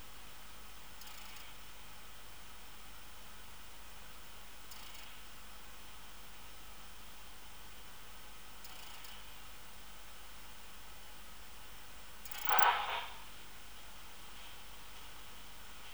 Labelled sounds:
Arnobia ocellata
- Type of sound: calling song